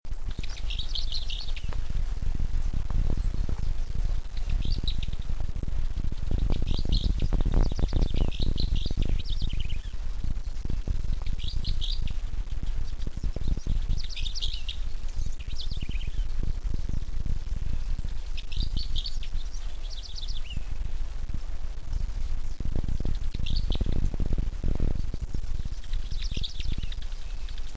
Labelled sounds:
Tawny-crowned Pygmy Tyrant (Euscarthmus meloryphus)
- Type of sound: song
- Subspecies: fulviceps
- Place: San Marcos, Cajamarca, Peru
- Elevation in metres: 2500
- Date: 2005-02-24 10:15